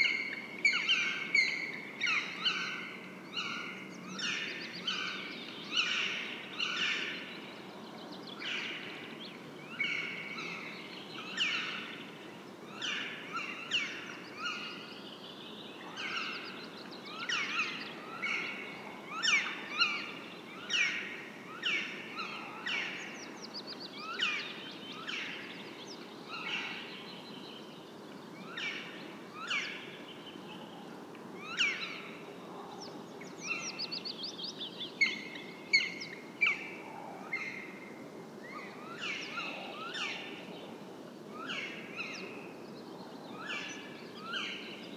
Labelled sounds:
Black Woodpecker (Dryocopus martius)
- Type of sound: call